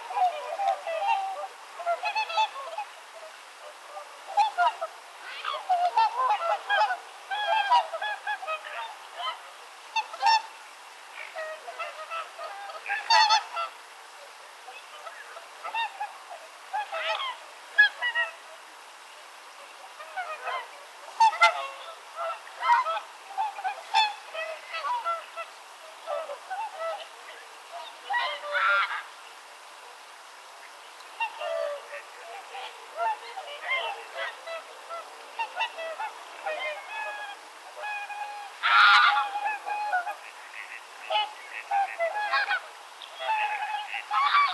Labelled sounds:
Whooper Swan (Cygnus cygnus)